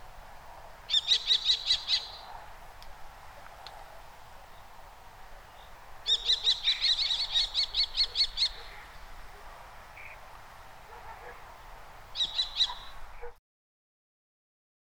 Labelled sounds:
Common Kestrel (Falco tinnunculus)
- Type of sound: alarm call